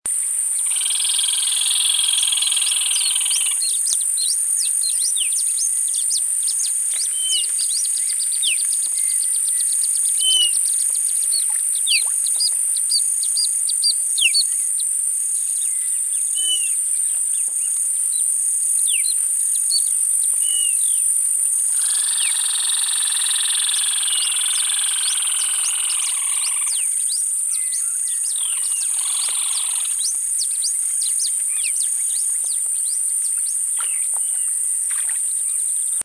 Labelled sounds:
Long-tailed Reed Finch (Donacospiza albifrons)
- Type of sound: song
- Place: Wet pasture north of Trinidad, Beni dept., Bolivia
- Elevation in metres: 150
- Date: 2012-09-06 09:00
- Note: Probably after playback from one of two singing males in a Heliconia-like plant dominated marsh near large lake